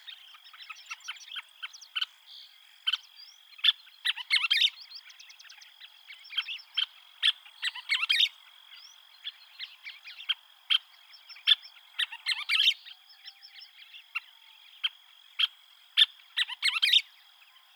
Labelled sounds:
Scissor-tailed Flycatcher (Tyrannus forficatus)
- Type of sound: dawn song